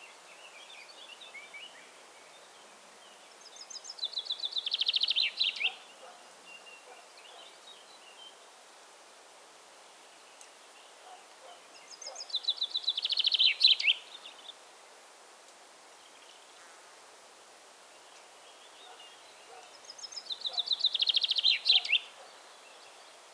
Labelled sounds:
Common Chaffinch (Fringilla coelebs)
- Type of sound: song